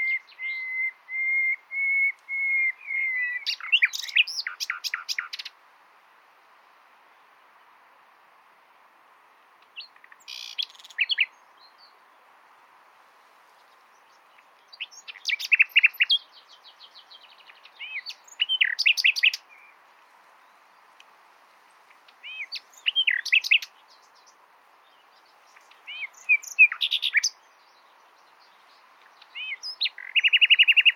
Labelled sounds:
Common Nightingale (Luscinia megarhynchos)
- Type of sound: song